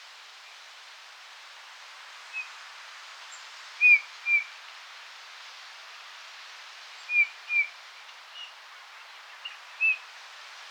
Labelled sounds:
Eurasian Bullfinch (Pyrrhula pyrrhula)
- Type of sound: call, song
- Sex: female, male
- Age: adult
- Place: Hagenheim (near Hofstetten), Landsberg am Lech, Oberbayern, Bayern, Germany
- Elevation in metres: 700
- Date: 2022-02-10 08:02
- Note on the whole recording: at the end of the village a pair, singing. Weather mild and lightful but windy with gusts of wind. To differ song from call not always sure